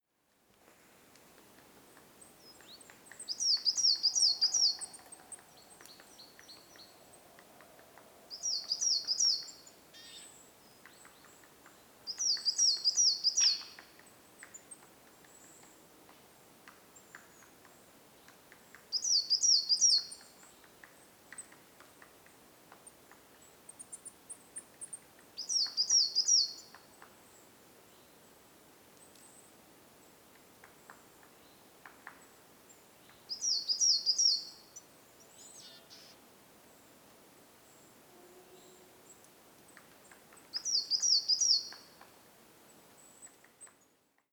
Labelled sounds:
Coal Tit (Periparus ater)
- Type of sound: song
- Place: Gmina Suszec, pszczyński, śląskie, Poland
- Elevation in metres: 260
- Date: 2021-02-20 11:16